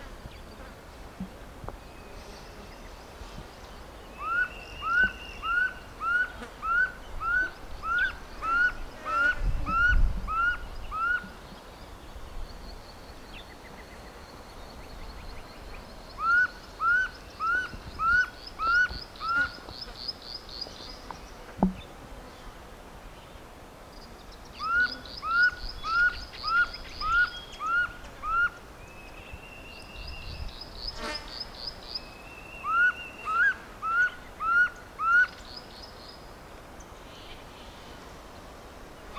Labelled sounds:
Common Scimitarbill (Rhinopomastus cyanomelas)
- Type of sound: call